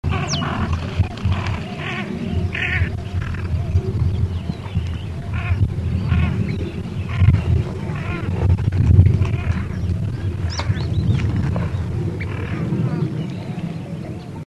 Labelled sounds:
Southern Pochard (Netta erythrophthalma)
- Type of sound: call
- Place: Curaçá, Bahia, Brazil
- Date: 1997-01-17
- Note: A party of about ten